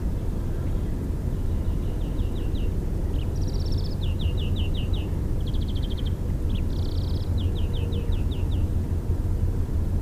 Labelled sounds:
European Greenfinch (Chloris chloris)
- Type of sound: call
- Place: 's-Gravenzande, Westland, Zuid-Holland, Netherlands
- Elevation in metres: 0
- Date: 2021-06-14 07:08